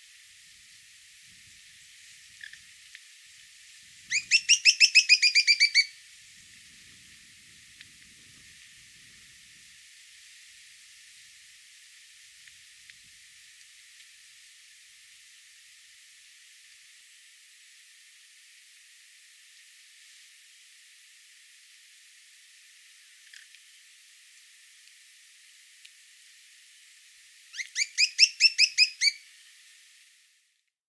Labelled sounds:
Black-throated Tody-Tyrant (Hemitriccus granadensis)
- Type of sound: song